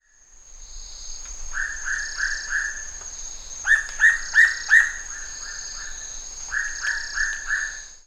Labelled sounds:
Azure-breasted Pitta (Pitta steerii)
- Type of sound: song
- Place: PICOP, Bislig, Mindanao, Philippines
- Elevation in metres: 150